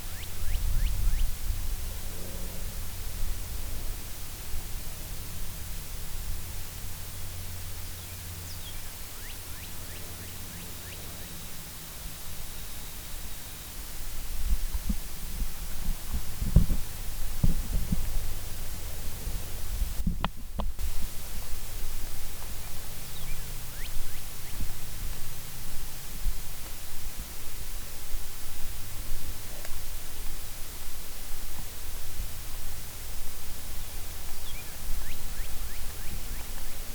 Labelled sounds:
Northern Cardinal (Cardinalis cardinalis)
- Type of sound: song